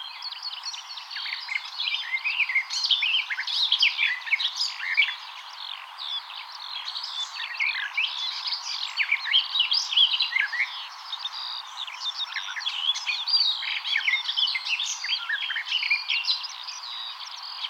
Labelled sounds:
Garden Warbler (Sylvia borin)
- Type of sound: song